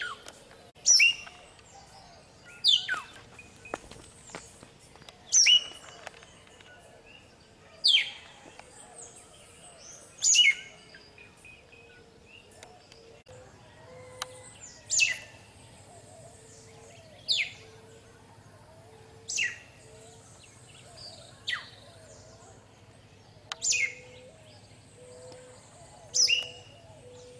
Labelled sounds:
Pearly-eyed Thrasher (Margarops fuscatus)
- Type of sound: song